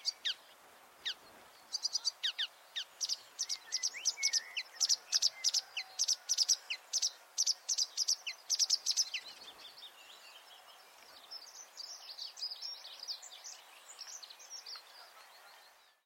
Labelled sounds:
Sedge Warbler (Acrocephalus schoenobaenus)
- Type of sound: song